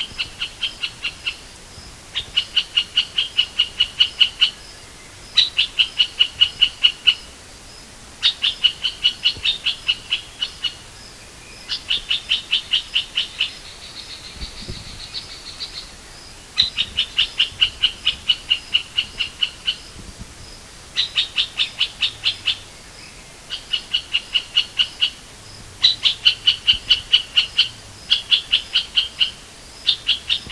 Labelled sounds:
Middle Spotted Woodpecker (Dendrocoptes medius)
- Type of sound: call